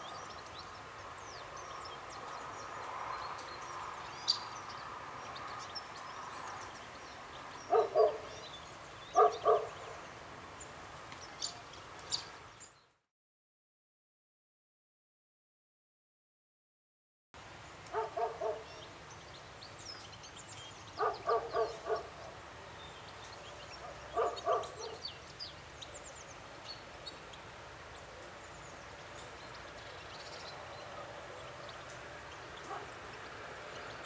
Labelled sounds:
Eurasian Crag Martin (Ptyonoprogne rupestris)
- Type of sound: flight call